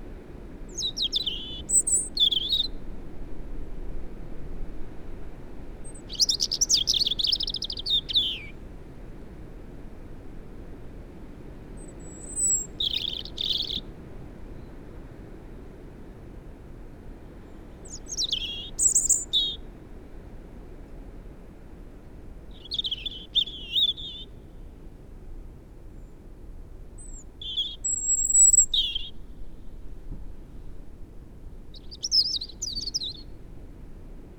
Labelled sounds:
European Robin (Erithacus rubecula)
- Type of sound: song